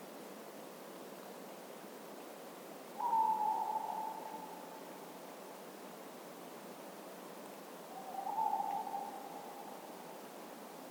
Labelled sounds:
Tawny Owl (Strix aluco)
- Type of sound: song